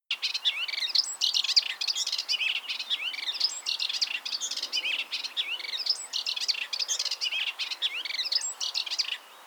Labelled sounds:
Melodious Warbler (Hippolais polyglotta)
- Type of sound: song
- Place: Trilbardou, Seine-et-Marne, Île-de-France, France
- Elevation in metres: 40
- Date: 2019-06-09 19:00
- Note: Bird singing from a shrub nearby a lake, a former gravel pit reconverted as a nature preserve. Distance: <3m Equipment: Tascam DR-100mkIII + Sennheiser ME-66/K6 + Rycote Super Softie Edits: -12dB high-pass filter at 1500Hz for plane noise